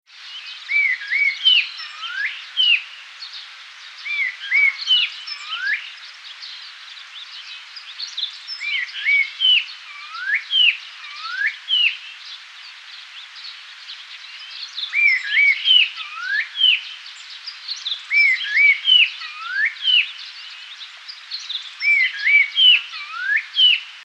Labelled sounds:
Plain Laughingthrush (Pterorhinus davidi)
- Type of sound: song
- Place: Liuyu, near Houma, Shanxi Province, China
- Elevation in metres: 400
- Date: 2006-05-22 09:00